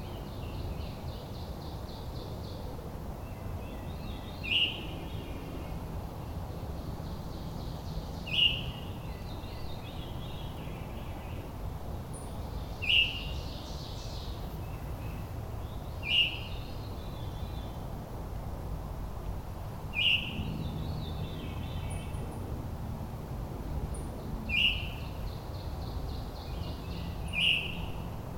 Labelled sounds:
Veery (Catharus fuscescens)